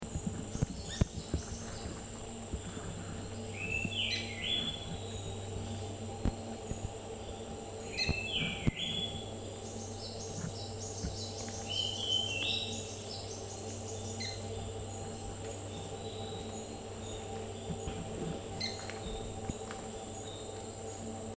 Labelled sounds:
Rufous Piculet (Sasia abnormis)
- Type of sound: call
- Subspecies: abnormis
- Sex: female, male
- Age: adult
- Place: Kinabatangan District (near Kinabatangan), Bahagian Sandakan, Sabah, Malaysia
- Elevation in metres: 10
- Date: 2022-05-28 07:00